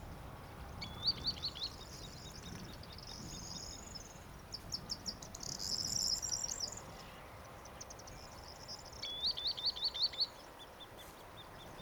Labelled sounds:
Green Sandpiper (Tringa ochropus)
- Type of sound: flight call
- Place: Gmina Książ Wielki (near Częstoszowice), Miechów County, Lesser Poland Voivodeship, Poland
- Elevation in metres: 240
- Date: 2022-04-22 18:00